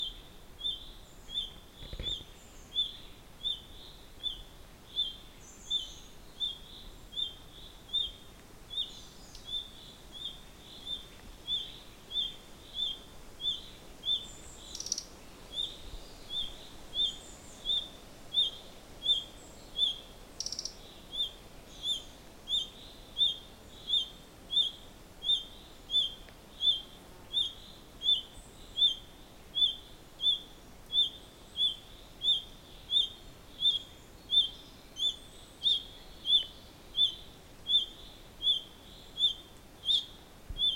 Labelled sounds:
Red-breasted Flycatcher (Ficedula parva)
- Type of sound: alarm call, call
- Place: Gmina Fredropol, przemyski, Województwo podkarpackie, Poland
- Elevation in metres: 500
- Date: 2017-06-26 19:30